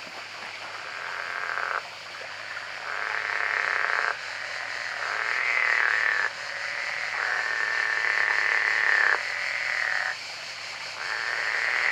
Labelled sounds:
Pool Frog (Pelophylax lessonae)
- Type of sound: advertisement call
- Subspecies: bergeri
- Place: Arrondissement de Sartène (near Sotta), Corse-du-Sud, Corsica, France
- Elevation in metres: 50
- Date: 2022-07-21 14:00